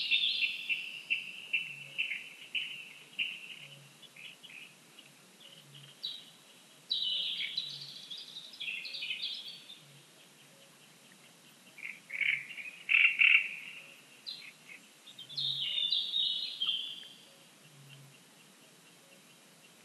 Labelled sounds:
Water Rail (Rallus aquaticus)
- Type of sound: song